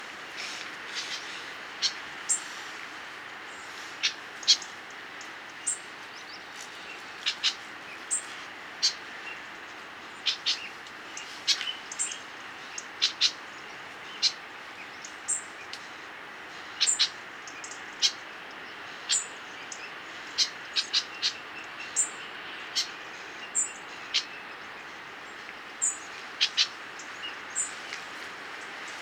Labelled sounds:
Eurasian Reed Warbler (Acrocephalus scirpaceus)
- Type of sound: call
- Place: Arrondissement de Quimper (near Île-de-Sein), Finistère, Bretagne, France
- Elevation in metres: 10
- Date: 2023-09-29 10:30